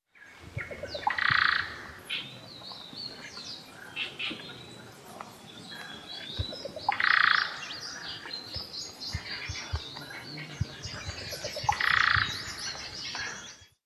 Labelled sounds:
Dusky-green Oropendola (Psarocolius atrovirens)
- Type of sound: song
- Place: Villa Rica-Oxapampa road, Pasco, Peru
- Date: 2008-08-03 06:45
- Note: ID certainty 100%. (Archiv. tape 536 side A track 85 seq. B)